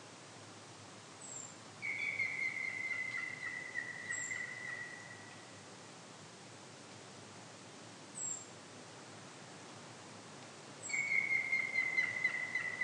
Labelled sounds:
Grey-headed Woodpecker (Picus canus)
- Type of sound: song